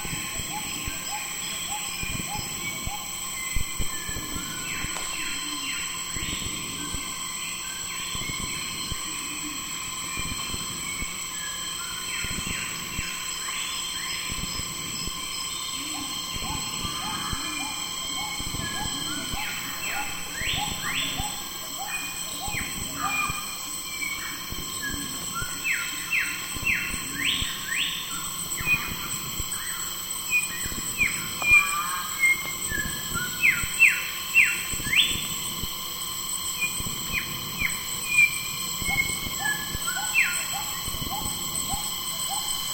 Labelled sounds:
Grey Whistler (Pachycephala simplex)